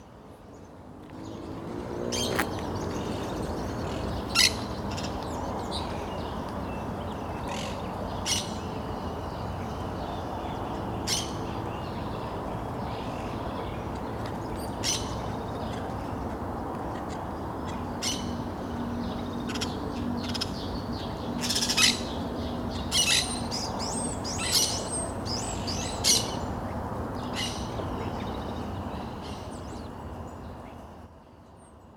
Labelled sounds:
Yellow-chevroned Parakeet (Brotogeris chiriri)
- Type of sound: flight call, song
- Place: Rosario, Rosario, Santa Fe, Argentina
- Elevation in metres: 30
- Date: 2021-09-26 07:00
- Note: Especie cada vez mas común en ciertos rincones de la ciudad de Rosario. Suele andar en pequeños grupos compartiendo dormideros junto a Myiopsitta monachus; An increasingly common species in certain corners of the city of Rosario. It usually walks in small groups sharing roosts with Myiopsitta monachus